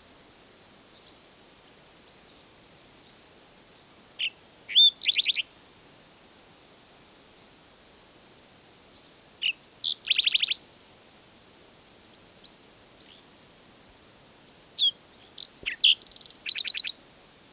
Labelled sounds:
Green-tailed Towhee (Pipilo chlorurus)